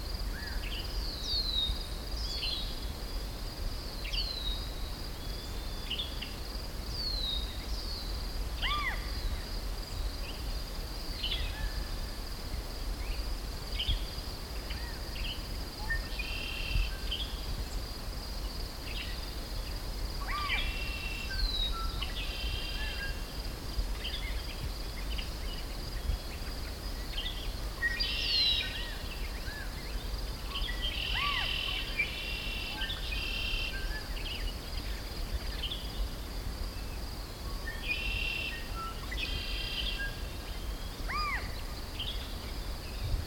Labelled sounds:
Red-winged Blackbird (Agelaius phoeniceus)